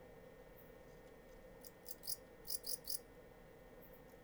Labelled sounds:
Rhodope Dark Bush-cricket (Pholidoptera rhodopensis)